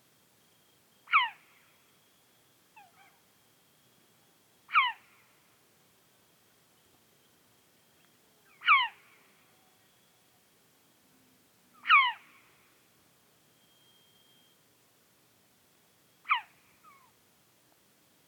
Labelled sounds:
Australian Owlet-nightjar (Aegotheles cristatus)
- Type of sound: call